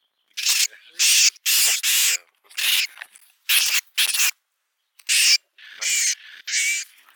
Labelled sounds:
Wood Warbler (Phylloscopus sibilatrix)
- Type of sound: alarm call, call
- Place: Hyères, Var, Provence-Alpes-Côte d'Azur, France
- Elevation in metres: 20
- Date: 2017-04-26 08:00